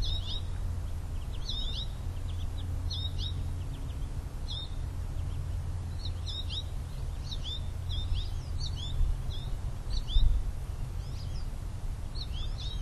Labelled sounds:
American Goldfinch (Spinus tristis)
- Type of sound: call